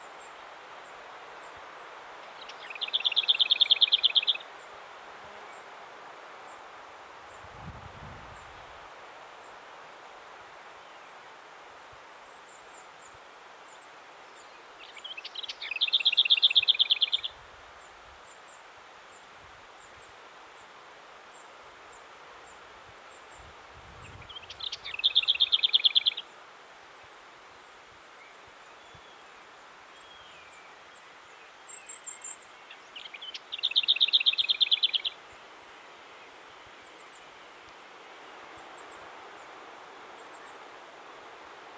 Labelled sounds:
Lesser Whitethroat (Curruca curruca)
- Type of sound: song
- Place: Carrbridge, Highland, Scotland, United Kingdom
- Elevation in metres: 300
- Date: 2020-06-24 13:30